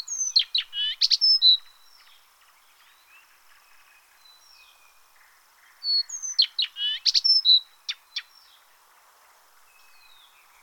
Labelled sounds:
Blyth's Reed Warbler (Acrocephalus dumetorum)